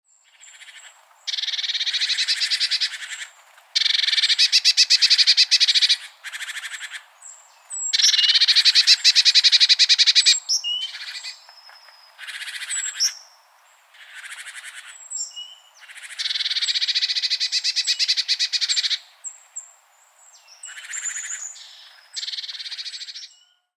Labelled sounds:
Eurasian Blue Tit (Cyanistes caeruleus)
- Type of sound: alarm call
- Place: Gmina Iłowo-Osada (near Kraszewo), Działdowo County, Warmian-Masurian Voivodeship, Poland
- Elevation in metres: 140
- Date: 2014-02-22 10:30
- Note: Habitat: wet mixed forest